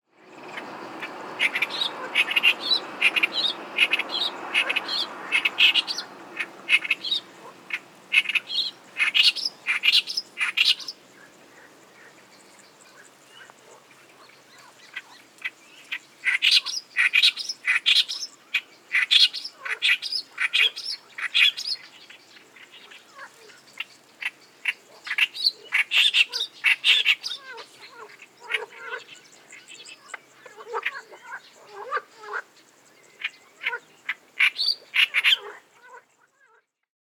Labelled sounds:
Clamorous Reed Warbler (Acrocephalus stentoreus)
- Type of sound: song
- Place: (Laein) لائین, استان خراسان رضوی, Iran
- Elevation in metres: 850
- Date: 2022-05-05 13:40
- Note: Same bird as XC746736, XC746737 and XC746738. High-pass filtered. sd702 + me66